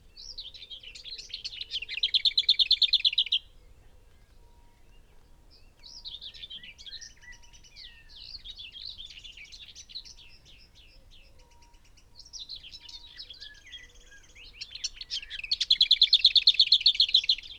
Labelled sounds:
Lesser Whitethroat (Curruca curruca)
- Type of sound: song